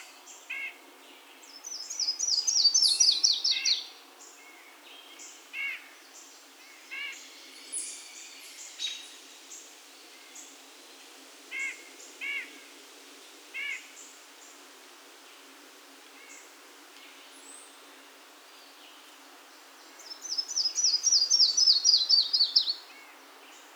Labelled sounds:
Yellow-throated Warbler (Setophaga dominica)
- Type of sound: song